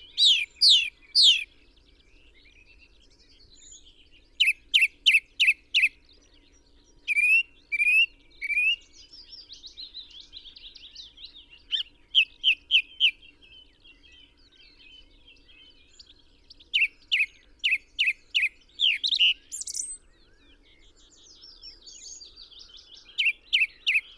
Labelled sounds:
Song Thrush (Turdus philomelos)
- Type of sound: song